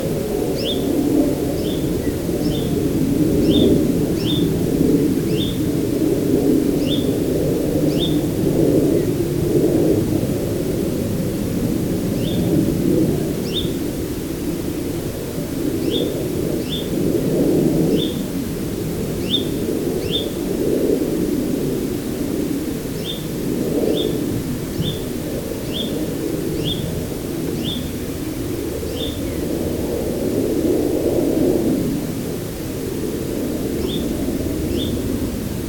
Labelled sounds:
Hutton's Vireo (Vireo huttoni)
- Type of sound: song
- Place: Glendora Ridge Road mile 10.4, San Gabriel Mountains, Los Angeles County, California, United States
- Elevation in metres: 1300
- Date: 2018-03-11 14:02
- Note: Recorded at a range of about 70 meters on a forested, north-facing slope. A passing plane is also audible. Equipment: Sony PCM-M10 recorder, Sennheiser ME62 microphone, and a Telinga 22 inch parabola. Edits: trimmed and normalized to -3 dB